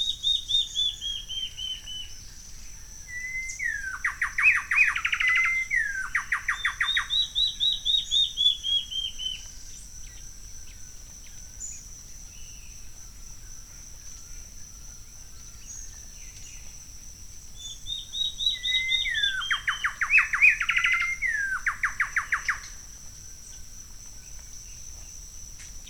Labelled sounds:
Coraya Wren (Pheugopedius coraya)